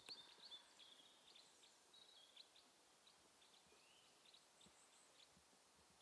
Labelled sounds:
Red Crossbill (Loxia curvirostra)
- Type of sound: flight call
- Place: Noordlaarderbos (near Noordlaren), Haren, Groningen, Netherlands
- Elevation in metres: 10
- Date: 2024-03-11 09:30